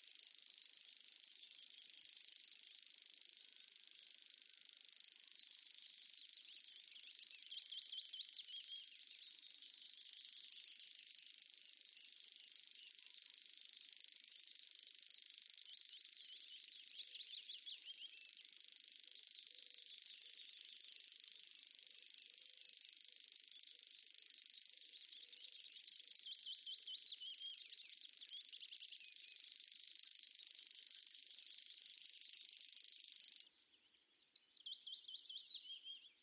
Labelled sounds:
Common Grasshopper Warbler (Locustella naevia)
- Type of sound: song